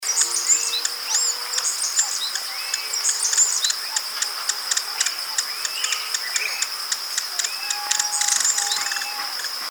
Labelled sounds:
Amazilia Hummingbird (Amazilis amazilia)
- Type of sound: flight call
- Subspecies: azuay
- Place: Reserva Yunguilla, Azuay, Ecuador
- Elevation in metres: 1600
- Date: 2003-05-01 16:00
- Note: Recently described race from southern Azuay